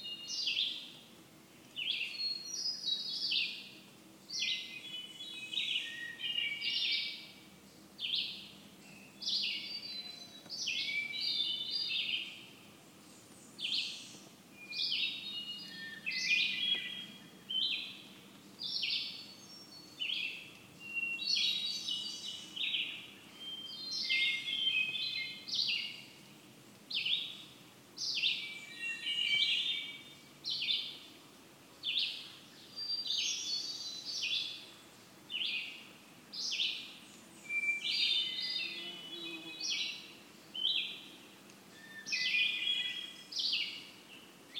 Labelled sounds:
Hermit Thrush (Catharus guttatus)
- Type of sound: song